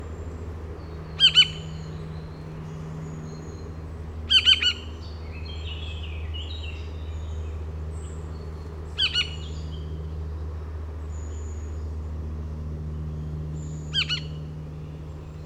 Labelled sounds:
Eurasian Golden Oriole (Oriolus oriolus)
- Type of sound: call
- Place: Galez, Hautes-Pyrénées, Occitanie, France
- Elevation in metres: 460
- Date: 2021-07-22 09:27